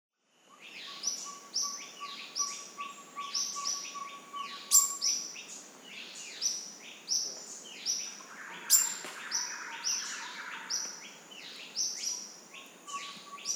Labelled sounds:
Yellow-olive Flatbill (Tolmomyias sulphurescens)
- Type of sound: song
- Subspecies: insignis
- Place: Iranduba, Amazonas, Brazil
- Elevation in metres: 20
- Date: 2017-09-26 10:00
- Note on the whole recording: Unseen bird vocalizing naturally, probably in response to the presence of the owl, perched about 8-10m up in midstory of varzea forest